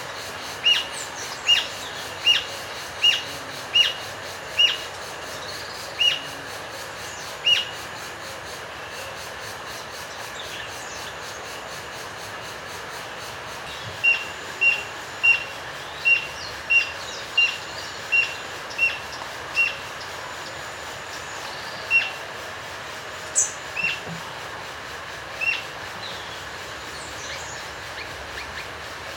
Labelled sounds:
Rufous-tailed Jacamar (Galbula ruficauda)